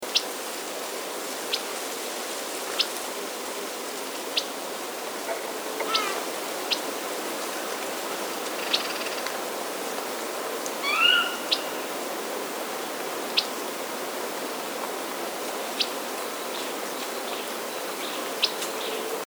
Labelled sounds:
Red-breasted Chat (Granatellus venustus)
- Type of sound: call
- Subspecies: venustus
- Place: Cañon del Sumidero, Chiapas, Mexico
- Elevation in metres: 1200
- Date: 2015-03-21 16:21